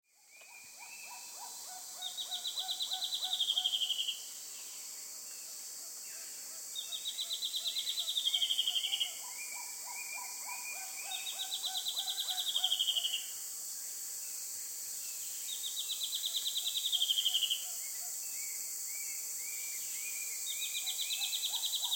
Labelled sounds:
Rufous-faced Antbird (Myrmelastes rufifacies)
- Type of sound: song
- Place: Borba, Amazonas, Brazil
- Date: 2009-07-19